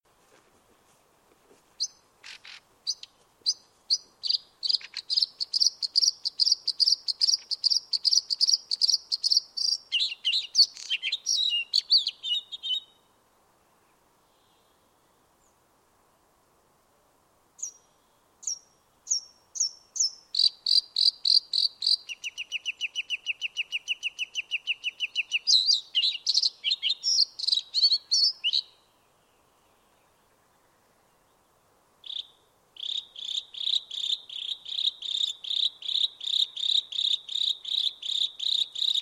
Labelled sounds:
Bluethroat (Luscinia svecica)
- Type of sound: imitation, song
- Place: Hemavan, Västerbottens län, Sweden
- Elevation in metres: 850
- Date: 2016-06-05 10:00
- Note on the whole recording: Mimicks Black redstart (Phoenicurus ochruros) 04:01.5. Where could it have encountered that?